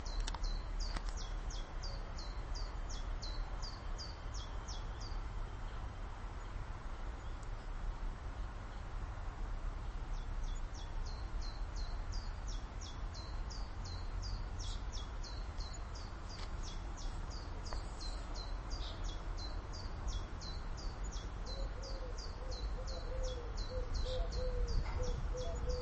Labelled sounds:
Common Chiffchaff (Phylloscopus collybita)
- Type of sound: song
- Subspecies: collybita
- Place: Katowice Voivodeship (near Katowice), Katowice, Śląskie, Poland
- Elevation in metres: 280
- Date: 2021-05-12 13:15